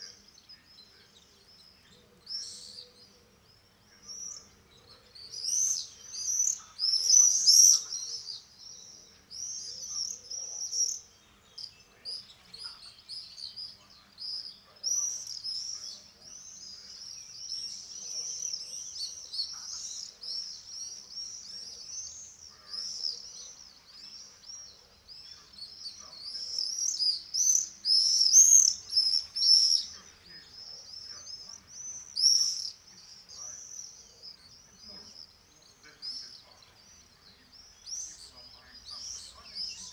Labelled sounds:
Common Swift (Apus apus)
- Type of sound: flight call